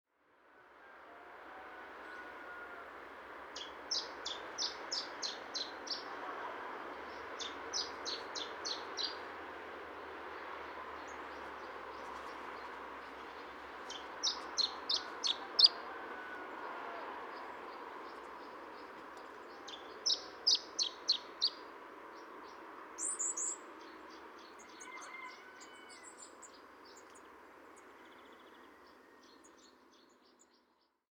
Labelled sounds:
Canary Islands Chiffchaff (Phylloscopus canariensis)
- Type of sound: song
- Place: Erjos, Tenerife, Canarias, Spain
- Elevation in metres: 1000
- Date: 2016-12-26 08:01